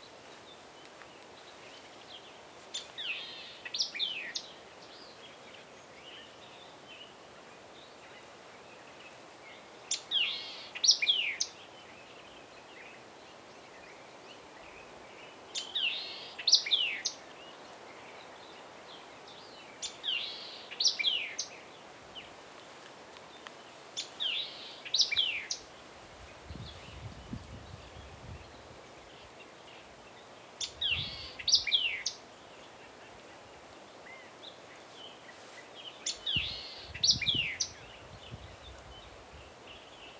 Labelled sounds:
White-eyed Vireo (Vireo griseus)